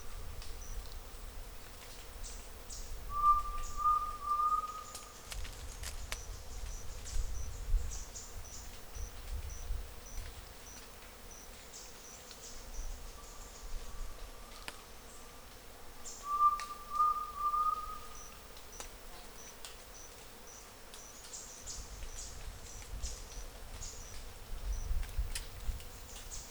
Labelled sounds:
Undulated Tinamou (Crypturellus undulatus)
- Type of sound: song